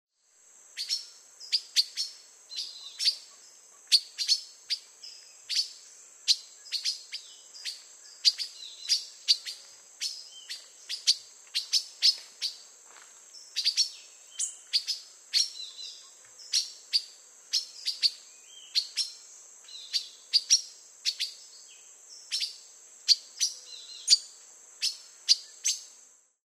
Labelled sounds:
Silver-beaked Tanager (Ramphocelus carbo)